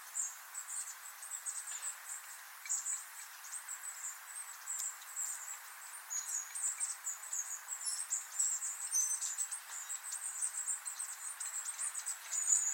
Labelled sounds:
Long-tailed Tit (Aegithalos caudatus)
- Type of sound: flight call